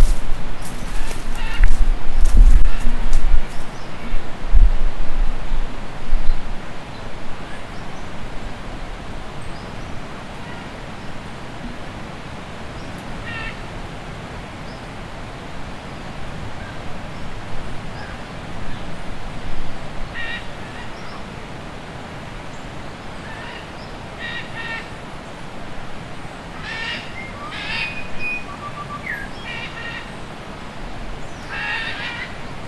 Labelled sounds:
Antioquia Wren (Thryophilus sernai)
- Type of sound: song